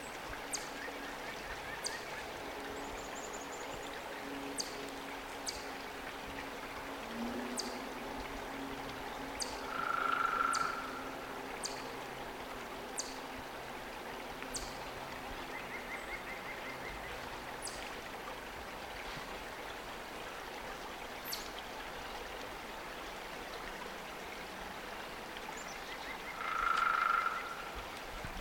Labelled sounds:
Hairy Woodpecker (Leuconotopicus villosus)
- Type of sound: drumming